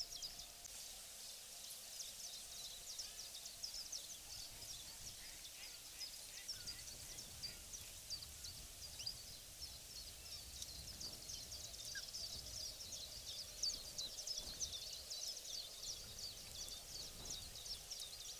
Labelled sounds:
Common Chiffchaff (Phylloscopus collybita)